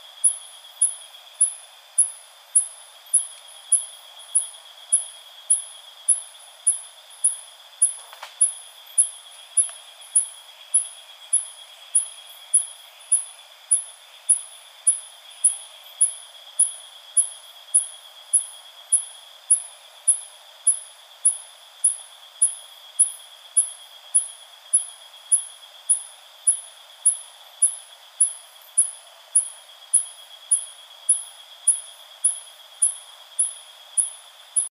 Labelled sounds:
Speckled Hummingbird (Adelomyia melanogenys)
- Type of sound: call